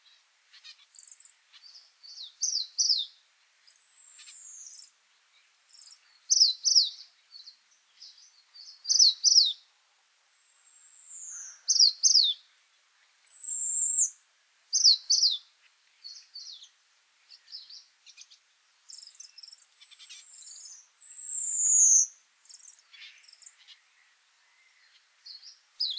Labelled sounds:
Hume's Leaf Warbler (Phylloscopus humei)